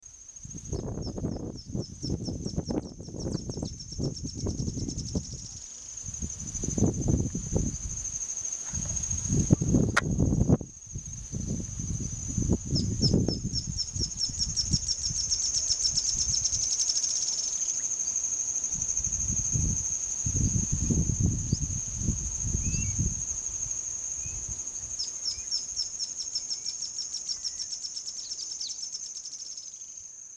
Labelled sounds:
Straight-billed Reedhaunter (Limnoctites rectirostris)
- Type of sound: song
- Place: Barra de Valizas, Rocha, Uruguay
- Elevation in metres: 0
- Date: 2014-12-12 12:30